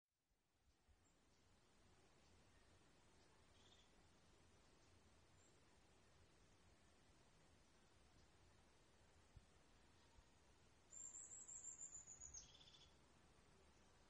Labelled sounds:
European Crested Tit (Lophophanes cristatus)
- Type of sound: call
- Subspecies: cristatus
- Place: Villa Bellagamba (near Chiavari), Città Metropolitana di Genova, Liguria, Italy
- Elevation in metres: 130
- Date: 2016-12-26 16:00